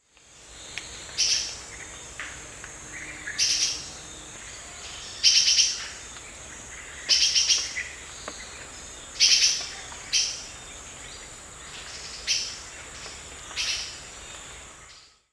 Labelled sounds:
Little Spiderhunter (Arachnothera longirostra)
- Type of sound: call
- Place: Lower Kinabatangan River, Sabah, Borneo, Malaysia
- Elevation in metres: 10
- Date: 2012-11-14 08:30